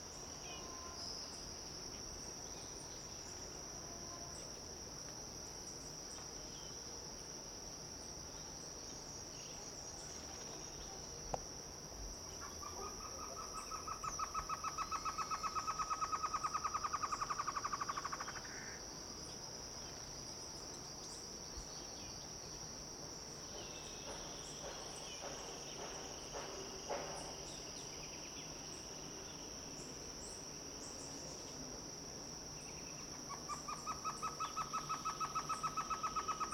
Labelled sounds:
Great Antshrike (Taraba major)
- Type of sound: song